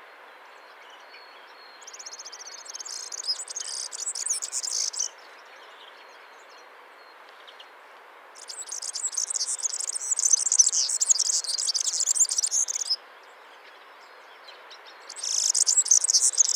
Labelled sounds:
European Serin (Serinus serinus)
- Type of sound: song